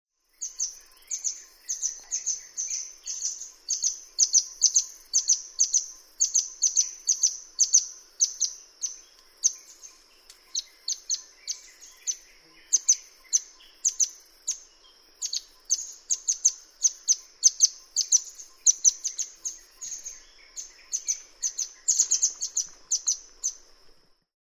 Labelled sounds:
Black-faced Rufous Warbler (Bathmocercus rufus)
- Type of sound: call
- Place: Buhoma, Bwindi Impenetrable Forest, Uganda
- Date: 2022-06-25 11:00